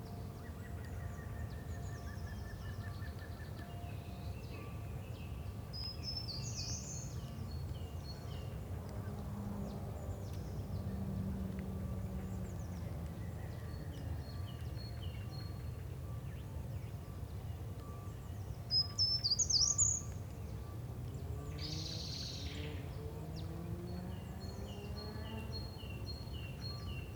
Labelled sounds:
Short-toed Treecreeper (Certhia brachydactyla)